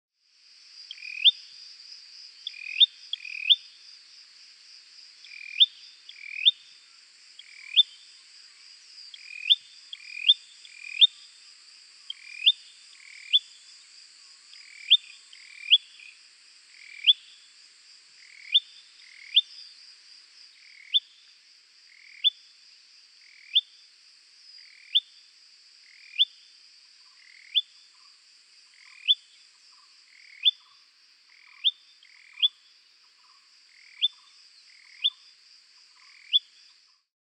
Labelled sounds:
Dark-necked Tailorbird (Orthotomus atrogularis)